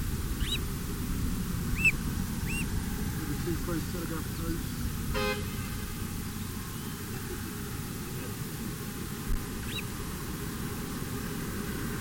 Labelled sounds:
White-rumped Snowfinch (Onychostruthus taczanowskii)